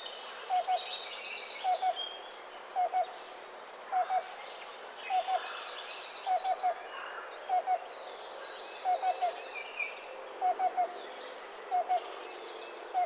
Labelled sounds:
Black-billed Cuckoo (Coccyzus erythropthalmus)
- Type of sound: song